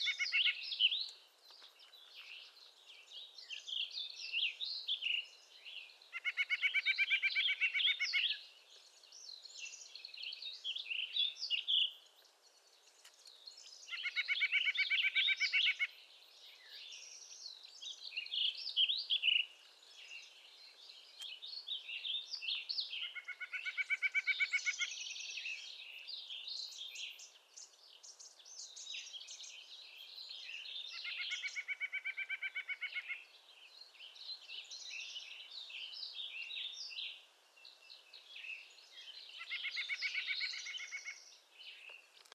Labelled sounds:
Warbling Vireo (Vireo gilvus)
- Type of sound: song